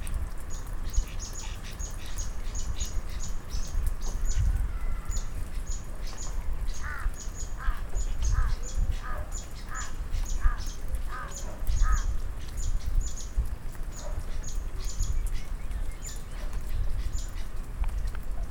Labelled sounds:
Streaked Laughingthrush (Trochalopteron lineatum)
- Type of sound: call